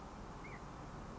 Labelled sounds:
Little Bittern (Ixobrychus minutus)
- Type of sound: nocturnal flight call
- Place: Savoie Technolac (near Le Bourget-du-Lac), Savoie, Rhône-Alpes, France
- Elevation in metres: 240
- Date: 2021-09-01 04:30
- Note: Nocturnal migration, Do you have any idea ?